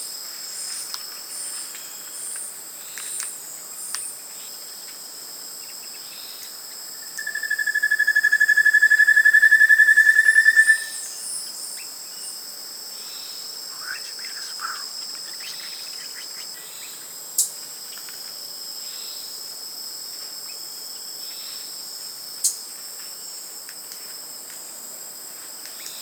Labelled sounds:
Black-headed Antthrush (Formicarius nigricapillus)
- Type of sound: song